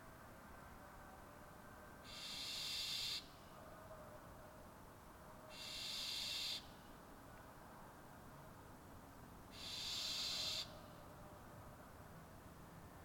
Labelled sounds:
Western Barn Owl (Tyto alba)